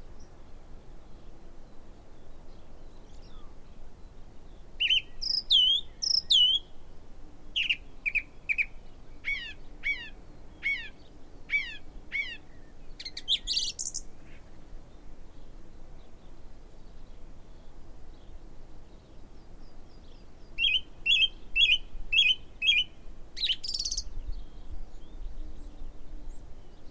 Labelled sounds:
Song Thrush (Turdus philomelos)
- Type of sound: song